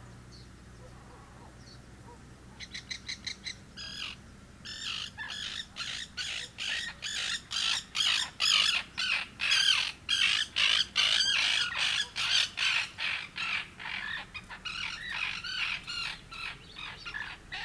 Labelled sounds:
Common Tern (Sterna hirundo)